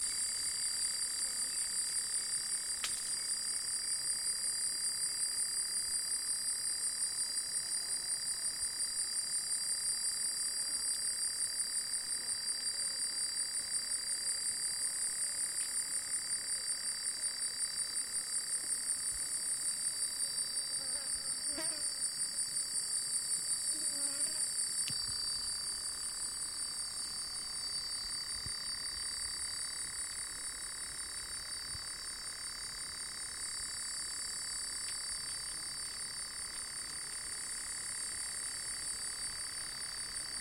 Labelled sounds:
Long-tailed Nightjar (Caprimulgus climacurus)
- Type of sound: song
- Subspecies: sclateri
- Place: Parc National de la Comoé, near Kafolo., Ivory Coast
- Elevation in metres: 220
- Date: 2016-05-02 19:00